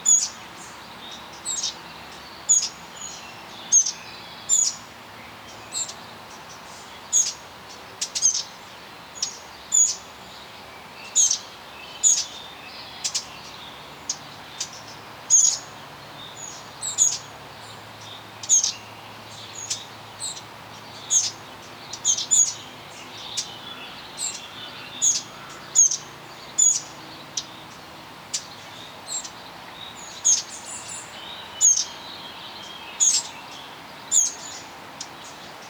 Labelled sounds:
Eurasian Blackcap (Sylvia atricapilla)
- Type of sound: begging call